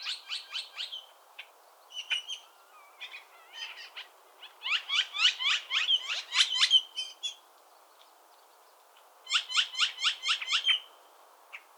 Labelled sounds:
Great-tailed Grackle (Quiscalus mexicanus)